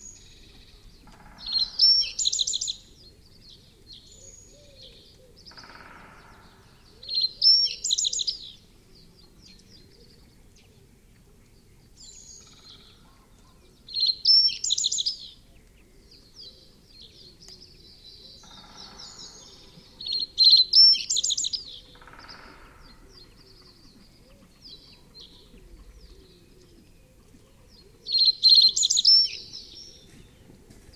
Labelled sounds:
Common Reed Bunting (Emberiza schoeniclus)
- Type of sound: song